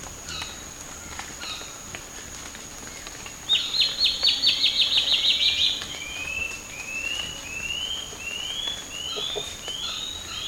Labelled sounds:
Black-chinned Antbird (Hypocnemoides melanopogon)